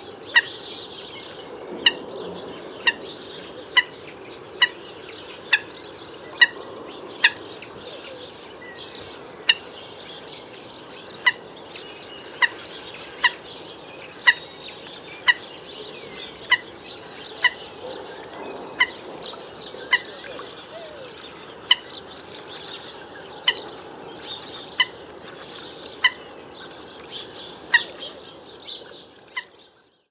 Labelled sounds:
Eurasian Coot (Fulica atra)
- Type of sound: call